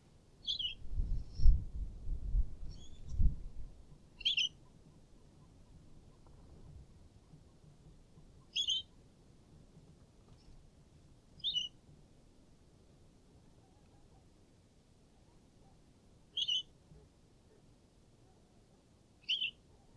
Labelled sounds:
Asian Crimson-winged Finch (Rhodopechys sanguineus)